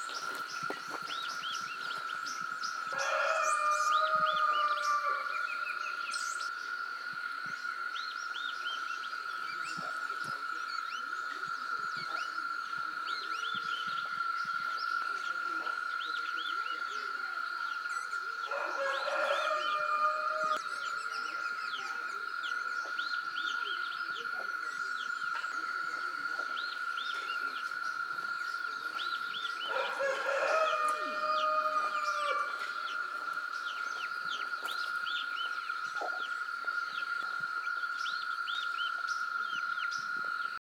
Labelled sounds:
Sooty-headed Tyrannulet (Phyllomyias griseiceps)
- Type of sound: song